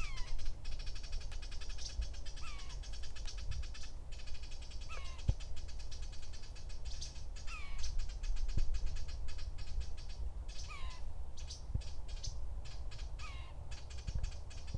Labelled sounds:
Red-naped Sapsucker (Sphyrapicus nuchalis)
- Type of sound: alarm call